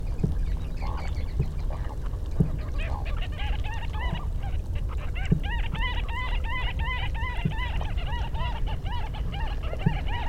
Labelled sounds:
Marbled Godwit (Limosa fedoa)
- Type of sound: call
- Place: Topolobampo, Ahome, Sinaloa, Mexico
- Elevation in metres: 0
- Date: 2020-01-08 13:00